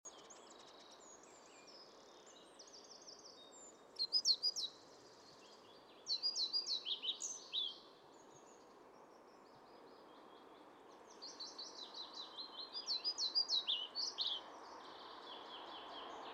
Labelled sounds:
European Pied Flycatcher (Ficedula hypoleuca)
- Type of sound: song
- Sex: male
- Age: adult
- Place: Loch Albhaidh, Strath Spè, Na Gaidhealtachd, Scotland, United Kingdom
- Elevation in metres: 200
- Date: 2020-05-05 08:48